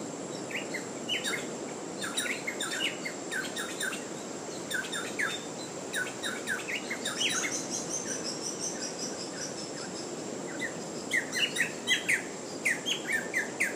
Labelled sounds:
Polynesian Wattled Honeyeater (Foulehaio carunculatus)